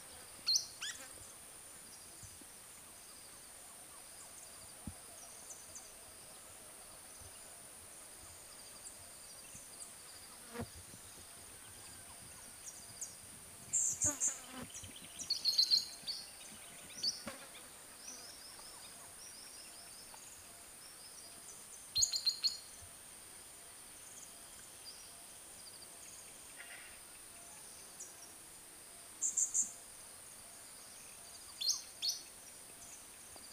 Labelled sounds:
Three-banded Plover (Charadrius tricollaris)
- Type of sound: call
- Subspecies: bifrontatus
- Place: Antsianitia, Mahajanga, Madagascar
- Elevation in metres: 20
- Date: 2024-02-04 06:30